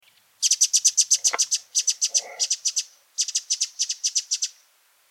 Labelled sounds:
Karoo Scrub Robin (Cercotrichas coryphoeus)
- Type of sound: alarm call
- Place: Karoopoort, R355, Western Cape, South Africa
- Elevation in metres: 750
- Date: 2018-12-15 06:16